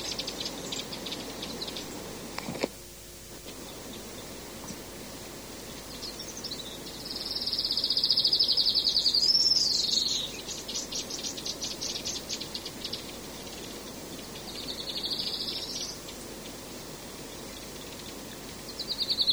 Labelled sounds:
Pale-legged Warbler (Myiothlypis signata)
- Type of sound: call